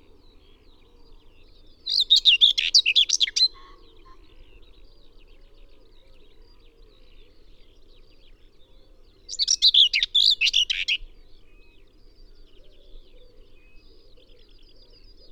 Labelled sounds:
Common Whitethroat (Curruca communis)
- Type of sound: song